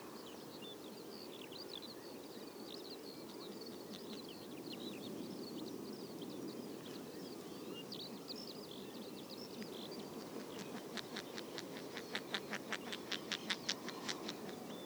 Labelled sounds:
Northern Lapwing (Vanellus vanellus)
- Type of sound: song